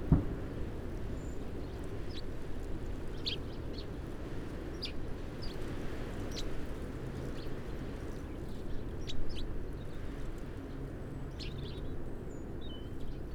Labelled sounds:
Eurasian Tree Sparrow (Passer montanus)
- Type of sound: call